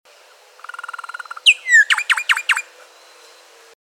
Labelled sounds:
Solitary Cacique (Cacicus solitarius)
- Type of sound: song
- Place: Passo do Lontra, Pantanal de Miranda, MS, Brazil
- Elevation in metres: 90
- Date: 2014-08-21 06:00